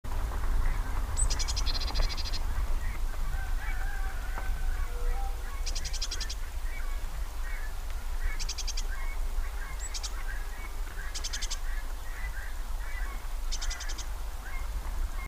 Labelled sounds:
Great Tit (Parus major)
- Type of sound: call
- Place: espartinas, sevilla, andalucía, Spain
- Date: 2017-01-20